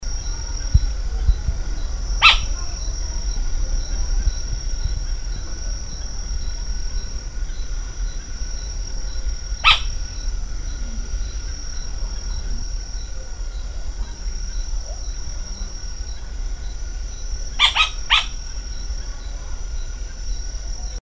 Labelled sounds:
Tropical Screech Owl (Megascops choliba)
- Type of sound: alarm call
- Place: Belo Oriente, Belo Oriente, Minas Gerais, Brazil
- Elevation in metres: 260
- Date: 2015-12-21 23:00